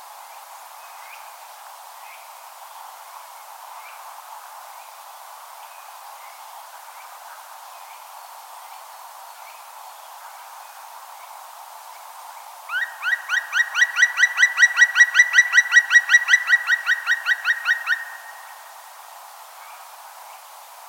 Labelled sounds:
Black Woodpecker (Dryocopus martius)
- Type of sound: song